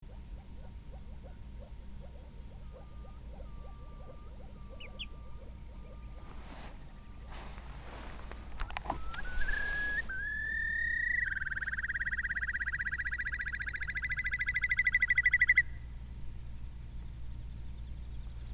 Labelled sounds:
Eurasian Whimbrel (Numenius phaeopus)
- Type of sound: song
- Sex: male
- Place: Purovsky District, Yamalo-Nenets Autonomous Okrug, Russian Federation
- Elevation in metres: 120
- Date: 2018-06-09 22:00